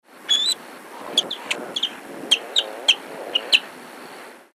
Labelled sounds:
Austral Rail (Rallus antarcticus)
- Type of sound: call
- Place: Peninsula Valdes, Chubut, Argentina